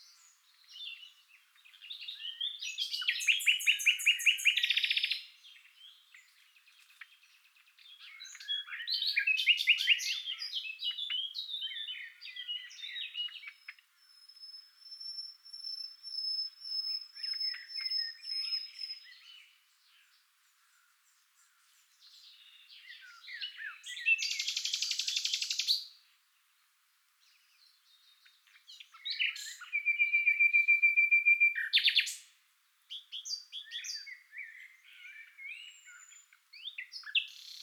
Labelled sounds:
Common Nightingale (Luscinia megarhynchos)
- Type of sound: song